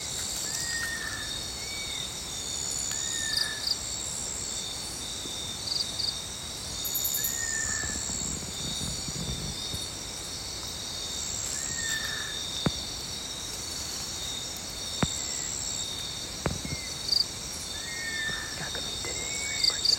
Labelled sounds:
Mindoro Hawk-Owl (Ninox mindorensis)
- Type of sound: song
- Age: adult
- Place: Sablayan, Occidental Mindoro, MIMAROPA, Philippines
- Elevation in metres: 400
- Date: 2020-02-22 22:30
- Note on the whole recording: At least 2 individuals seen possibly 3. Habitat: Degraded secondary forest